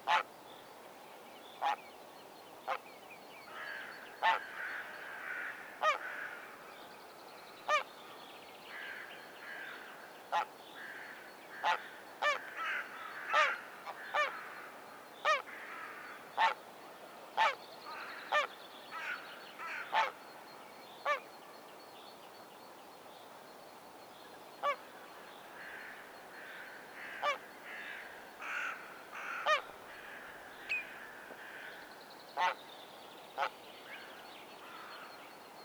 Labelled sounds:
Greylag Goose (Anser anser)
- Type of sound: call